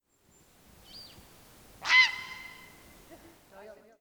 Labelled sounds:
Grey Heron (Ardea cinerea)
- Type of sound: flight call
- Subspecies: cinerea
- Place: Fleury, Aude, Languedoc-Roussillon, France
- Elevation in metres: 20
- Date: 2015-11-07 17:20